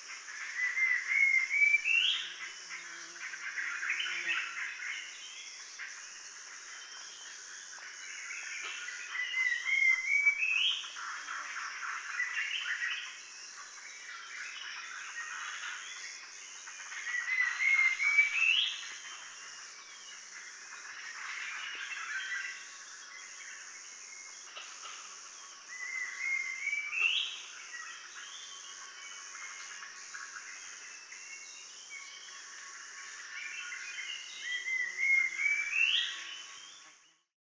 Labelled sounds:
Fraser's Rufous Thrush (Stizorhina fraseri)
- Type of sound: song